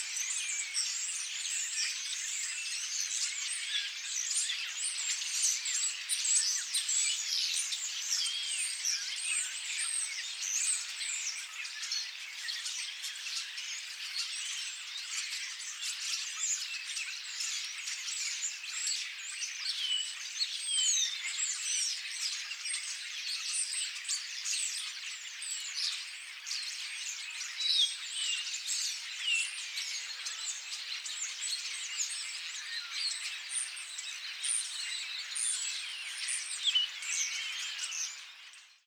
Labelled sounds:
Common Starling (Sturnus vulgaris)